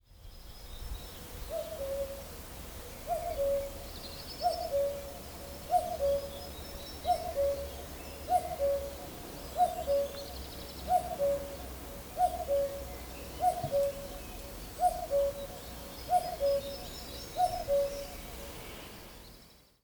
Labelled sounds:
Common Cuckoo (Cuculus canorus)
- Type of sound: song
- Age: adult
- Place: Grand Poitiers, Vienne, Nouvelle-Aquitaine, France
- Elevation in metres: 110
- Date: 2023-05-08 09:00